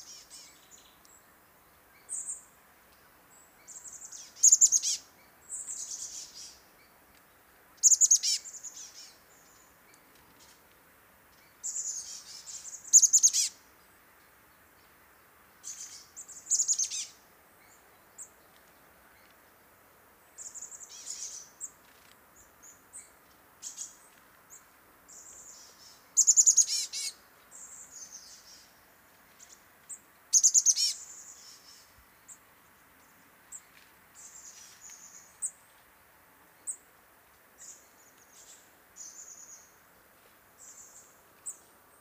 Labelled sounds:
Chestnut-backed Chickadee (Poecile rufescens)
- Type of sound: call